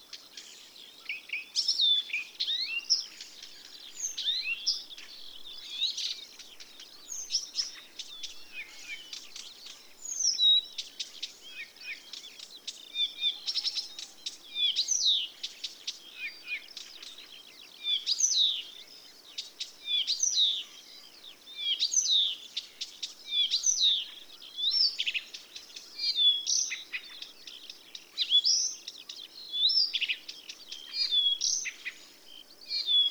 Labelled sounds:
Blyth's Reed Warbler (Acrocephalus dumetorum)